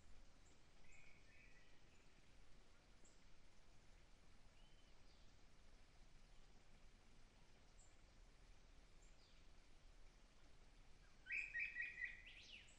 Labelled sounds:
Brown Tinamou (Crypturellus obsoletus)
- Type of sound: song